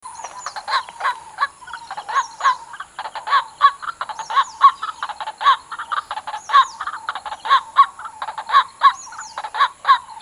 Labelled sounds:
White-breasted Waterhen (Amaurornis phoenicurus)
- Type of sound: song
- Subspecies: phoenicurus
- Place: Debarawewa, Sri Lanka
- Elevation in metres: 20
- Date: 2014-04-01 17:45
- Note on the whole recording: natural vocalization; song duet from a pair of birds at the edge of a large marshy lake